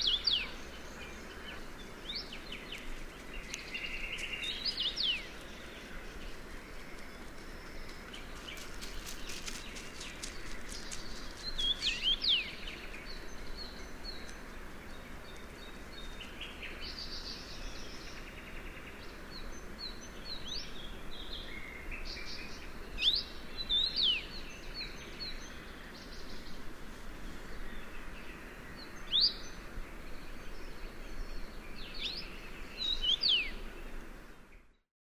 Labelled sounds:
Common Rosefinch (Carpodacus erythrinus)
- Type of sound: song and call